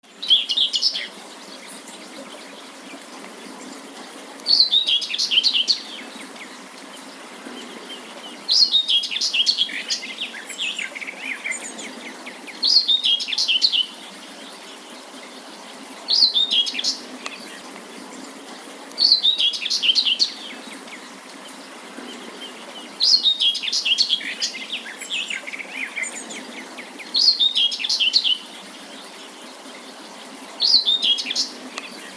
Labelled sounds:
Common Whitethroat (Curruca communis)
- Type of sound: song
- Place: Bazoncourt, France
- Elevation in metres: 230
- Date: 2010-06-02 00:32